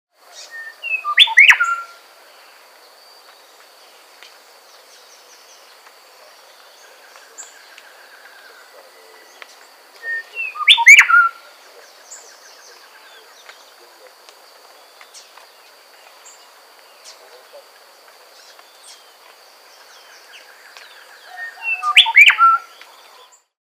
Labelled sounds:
Whiskered Wren (Pheugopedius mystacalis)
- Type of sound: song
- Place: San Agustin, Huila, Colombia
- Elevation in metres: 1700
- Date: 2013-01-18 06:30